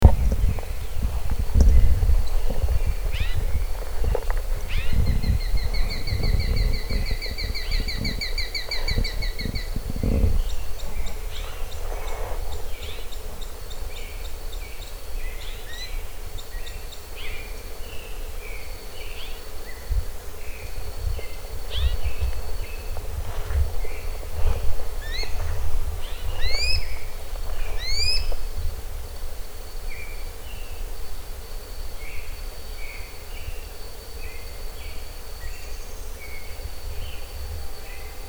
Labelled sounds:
Rufous-thighed Hawk (Accipiter erythronemius)
- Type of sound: song
- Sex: female, male
- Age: adult
- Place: Forestal Belga (Cruce Caballero), San Pedro, Misiones, Argentina
- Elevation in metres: 420
- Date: 2019-10-21 18:00
- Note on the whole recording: Aves Argentinas/AOP (Informe Aves Forestal Belga: especie 07). BLL537-56. Forestación de Pinos y Araucaria a 200-800 m de la selva